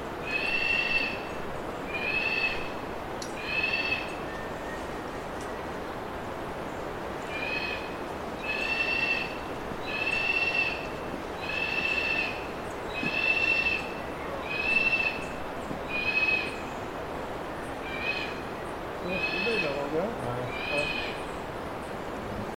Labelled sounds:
Black-and-chestnut Eagle (Spizaetus isidori)
- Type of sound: call